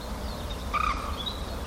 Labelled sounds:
Common Moorhen (Gallinula chloropus)
- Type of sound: call
- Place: Chaves, Vila Real, Portugal
- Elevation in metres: 350
- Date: 2017-03-18 18:30